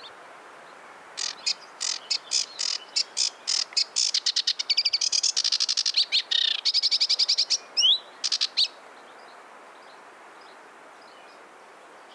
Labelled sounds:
Sedge Warbler (Acrocephalus schoenobaenus)
- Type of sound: song